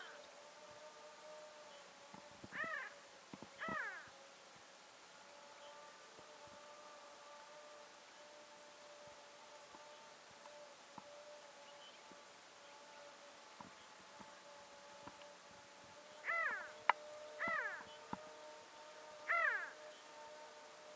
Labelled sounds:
Pin-tailed Sandgrouse (Pterocles alchata)
- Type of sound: flight call